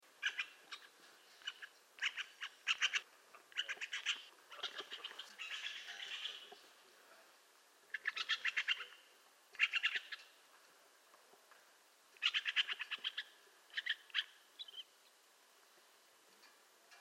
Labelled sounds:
Steller's Jay (Cyanocitta stelleri)
- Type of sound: call
- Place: Cerro Cinco Millas, near Madera, Chihuahua, Mexico
- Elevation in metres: 2300
- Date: 2021-08-10 11:28
- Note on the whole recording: subspecies murky, between macrolopha and diademata?; a variety of calls; much cosmetic editing of people, bad mic handling, etc